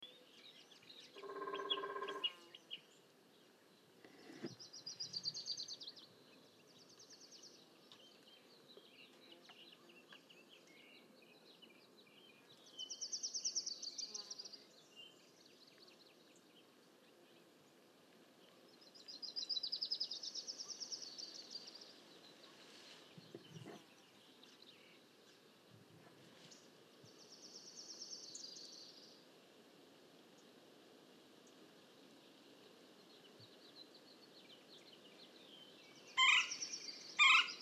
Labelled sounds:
Gila Woodpecker (Melanerpes uropygialis)
- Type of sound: call, drumming, duet
- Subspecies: uropygialis
- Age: adult
- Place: San Bernardino National Wildlife Refuge, Cochise County, Arizona, United States
- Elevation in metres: 1100
- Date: 2020-03-31 09:53
- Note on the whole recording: different from any recorded before; a churring duet at 0:54; drums (4) from high in cottonwoods on broken off branch; interval altered at 1:36 for more calls, others in the background